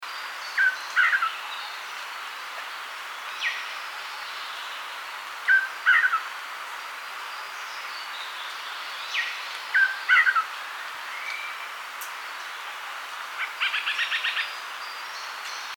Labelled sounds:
Stripe-faced Greenbul (Arizelocichla striifacies)
- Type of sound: song
- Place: Vicongwa Camp area, Udzungwa NP, Iringa Region, Tanzania
- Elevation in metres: 1360
- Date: 2017-10-07 07:29